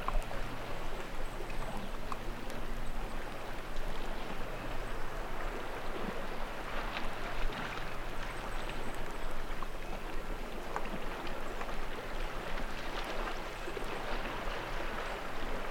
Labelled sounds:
Surfbird (Calidris virgata)
- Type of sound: call